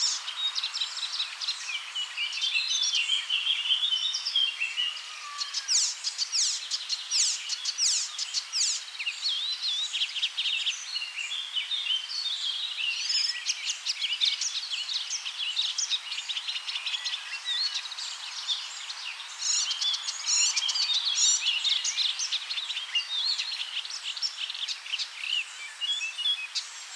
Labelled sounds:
Icterine Warbler (Hippolais icterina)